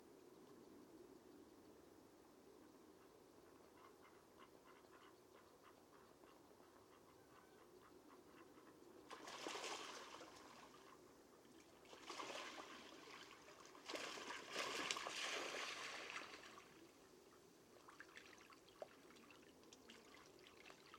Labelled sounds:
Mallard (Anas platyrhynchos)
- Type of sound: nocturnal flight call
- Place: Rossleague, Cork, County Cork, Ireland
- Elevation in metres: 10
- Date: 2022-12-25 23:30